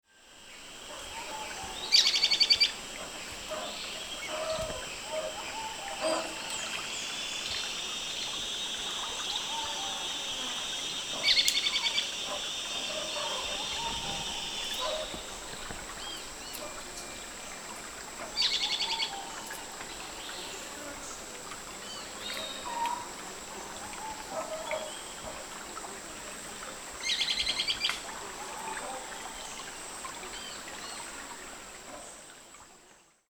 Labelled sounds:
Guianan Streaked Antwren (Myrmotherula surinamensis)
- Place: Maripasoula, Grand Inini, French Guiana
- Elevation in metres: 90
- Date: 2011-10-04